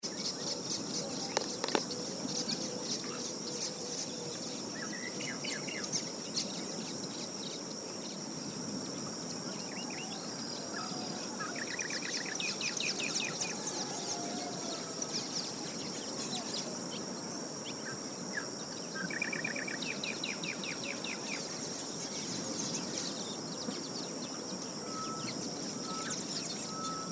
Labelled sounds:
Lesser Swamp Warbler (Acrocephalus gracilirostris)
- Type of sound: call
- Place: Mphoza, Nkhata Bay, Northern Region, Malawi
- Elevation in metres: 480
- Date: 2019-10-08 08:00
- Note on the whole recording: Main singer not seen but other birds were seen